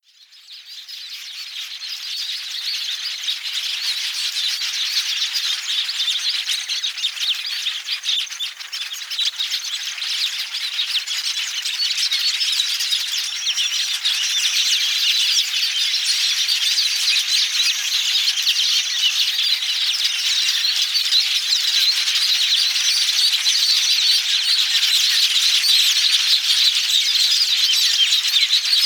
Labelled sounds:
Village Weaver (Ploceus cucullatus)
- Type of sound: song
- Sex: female, male
- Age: adult
- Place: Raptor Bridge, Kampant, West Coast Region, Gambia
- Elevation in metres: 10
- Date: 2018-10-22 11:00
- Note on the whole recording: song in a colony